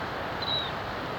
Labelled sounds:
Dunlin (Calidris alpina)
- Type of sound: nocturnal flight call
- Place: Cost ar Reun, Ouessant, Finistère, Bretagne, France
- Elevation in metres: 20
- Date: 2019-09-23 01:00